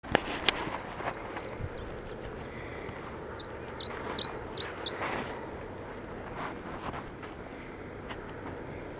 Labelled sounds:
Common Chiffchaff (Phylloscopus collybita)
- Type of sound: song
- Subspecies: menzbieri
- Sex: male
- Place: Cəngəmiran, Lerik, Ardabil Province, Azerbaijan
- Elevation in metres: 1100
- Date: 2019-04-05 08:00